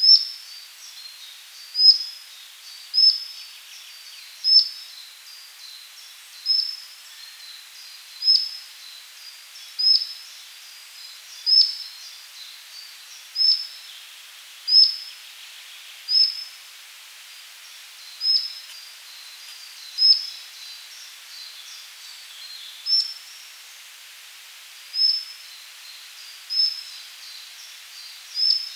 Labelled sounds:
Collared Flycatcher (Ficedula albicollis)